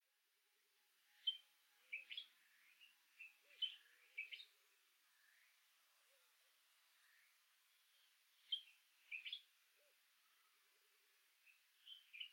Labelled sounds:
Common Bulbul (Pycnonotus barbatus)
- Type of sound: song
- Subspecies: inornatus
- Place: Simal, Fatick, Senegal
- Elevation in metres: 10
- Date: 2015-05-03 06:30